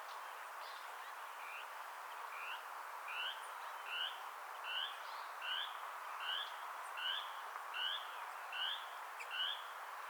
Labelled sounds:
Dusky Tapaculo (Scytalopus fuscus)
- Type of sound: song